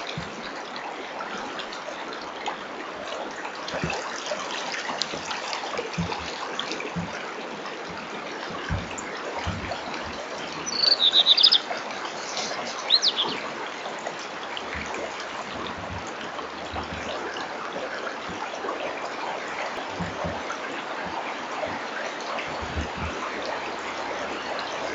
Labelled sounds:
Black Redstart (Phoenicurus ochruros)
- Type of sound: song